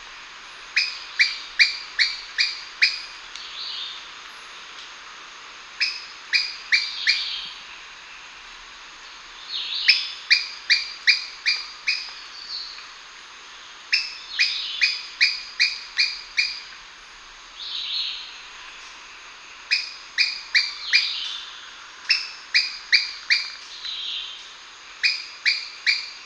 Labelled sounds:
Helmeted Pygmy Tyrant (Lophotriccus galeatus)
- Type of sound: call